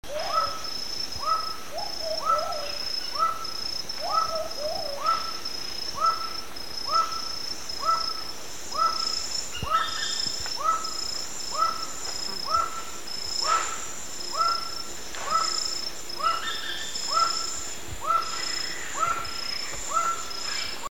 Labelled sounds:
Chestnut-tipped Toucanet (Aulacorhynchus derbianus)
- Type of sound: call
- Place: Clandestine Chacra I, Cord. Vaquero, San Martin, Peru
- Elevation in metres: 1000
- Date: 2005-08-02
- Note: score for series of calls